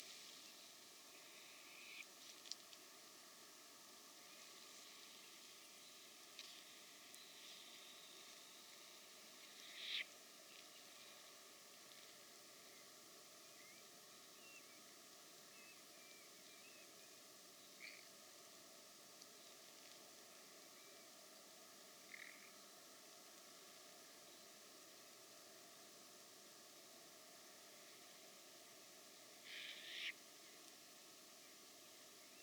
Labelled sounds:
Short-eared Owl (Asio flammeus)
- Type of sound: flight call, various calls
- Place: Ablis, Yvelines, Île-de-France, France
- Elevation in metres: 160
- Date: 2020-01-25 17:00